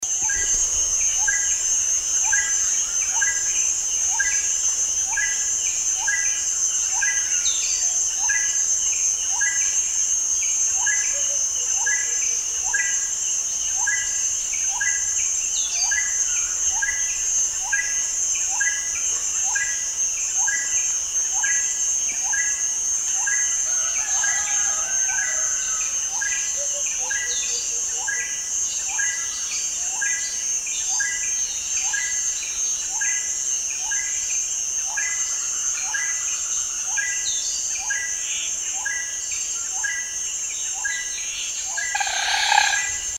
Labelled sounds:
Black-winged Oriole (Oriolus nigripennis)
- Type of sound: call
- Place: Mankon Sacred Forest, Mankon, Cameroon
- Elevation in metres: 1250
- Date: 2012-04-03